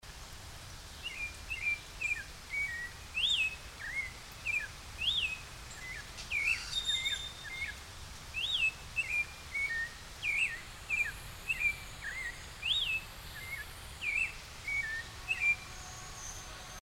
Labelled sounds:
Clay-colored Thrush (Turdus grayi)
- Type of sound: song
- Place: Heredia, Heredia, Heredia Province, Costa Rica
- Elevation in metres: 1100
- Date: 2014-03-31 16:30